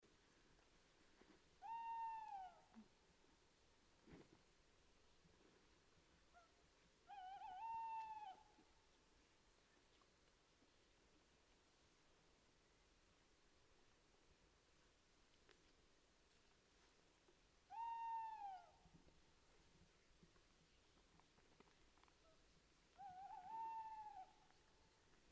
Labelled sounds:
Tawny Owl (Strix aluco)
- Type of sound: song
- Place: Ferrara di Monte Baldo, Province of Verona, Veneto, Italy
- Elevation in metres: 900
- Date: 2013-06-28 22:50
- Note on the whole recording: Sound amplified, track cleaned from background noise. Wood with Picea abies and Larix decidua, with elements of Fagus Sylvatica. Recorded during a lesson outdoor with a class